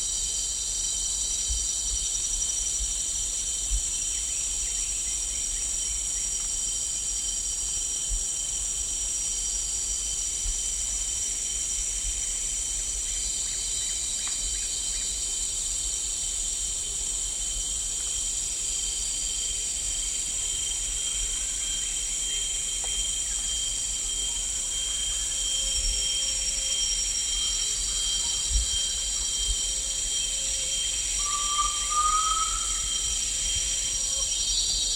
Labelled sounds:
Bornean Peacock-Pheasant (Polyplectron schleiermacheri)
- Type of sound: song